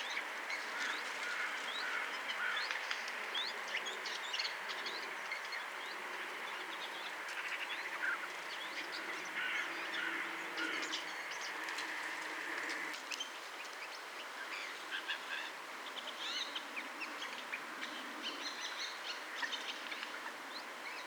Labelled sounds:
Eurasian Jay (Garrulus glandarius)